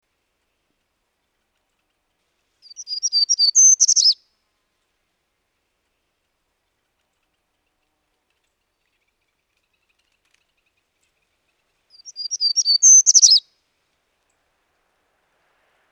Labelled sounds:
Hermit Warbler (Setophaga occidentalis)
- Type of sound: song
- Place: Mary's Peak, Benton Co., Oregon, United States
- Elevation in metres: 1200
- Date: 2013-07-19 09:40